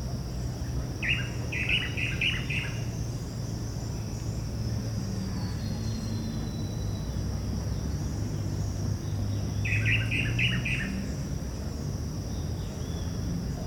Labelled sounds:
Blue Manakin (Chiroxiphia caudata)